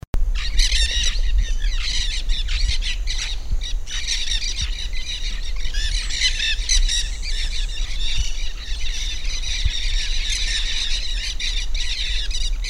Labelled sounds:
Dusky-headed Parakeet (Aratinga weddellii)
- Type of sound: calls, perched
- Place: Rio Mamore, near Pakaas Palafitas Lodge, RO, Brazil
- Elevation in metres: 135
- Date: 2006-08-06 08:43